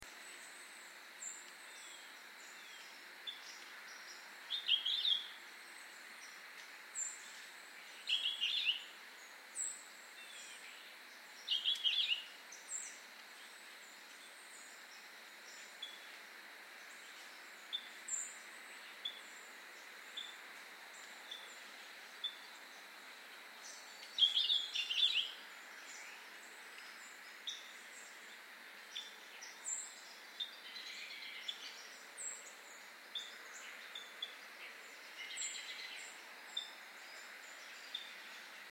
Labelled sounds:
Purple Finch (Haemorhous purpureus)
- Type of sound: call, song
- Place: Huntingdon Valley, PA, United States
- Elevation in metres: 50
- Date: 2010-10-11